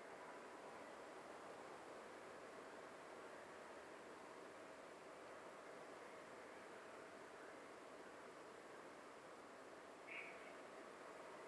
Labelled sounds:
Mallard (Anas platyrhynchos)
- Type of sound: call